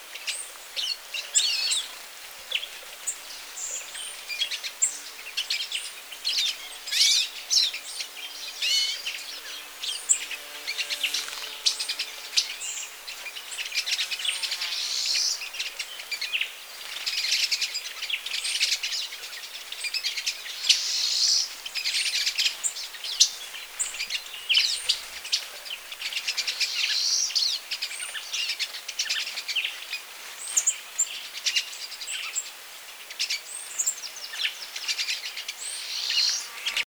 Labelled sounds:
Black-headed Siskin (Spinus notatus)
- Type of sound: call